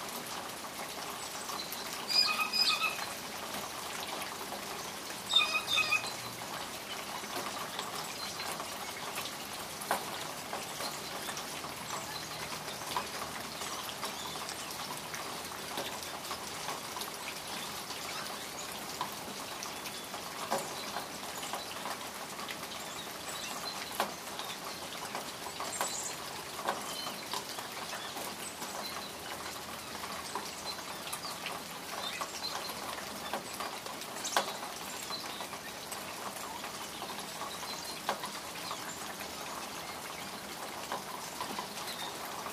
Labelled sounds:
Blue Jay (Cyanocitta cristata)
- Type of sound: call